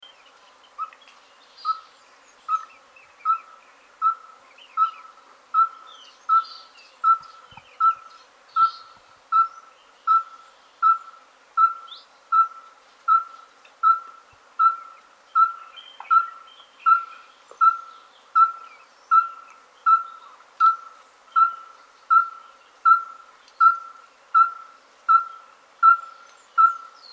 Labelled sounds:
Yellow-fronted Tinkerbird (Pogoniulus chrysoconus)
- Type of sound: song
- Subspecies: xanthostictus
- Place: Harenna Forest, Bale Mnts, Ethiopia
- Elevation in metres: 2400
- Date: 2015-12-16